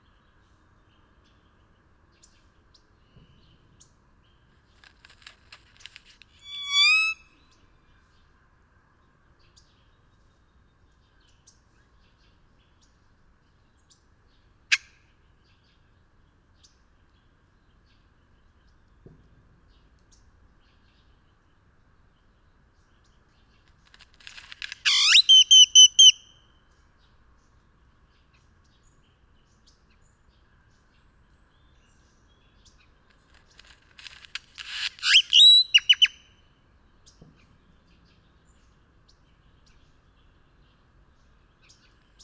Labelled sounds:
Great-tailed Grackle (Quiscalus mexicanus)